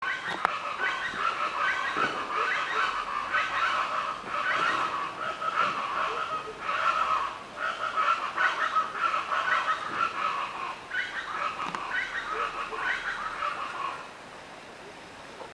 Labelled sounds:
Plain Chachalaca (Ortalis vetula)
- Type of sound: song
- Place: Parque Nacional Montecristo, Metapan, Santa Ana, El Salvador
- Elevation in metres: 800
- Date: 2013-04-22 08:25